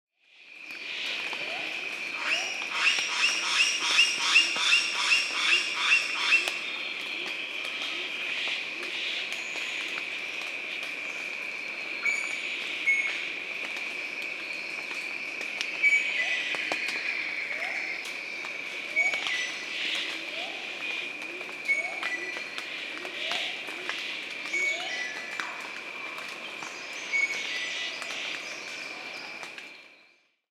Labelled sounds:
Crimson Rosella (Platycercus elegans)
- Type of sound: call, song
- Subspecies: nigrescens
- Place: Tully Falls National Park, Queensland, Australia
- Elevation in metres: 900
- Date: 2020-01-20 08:00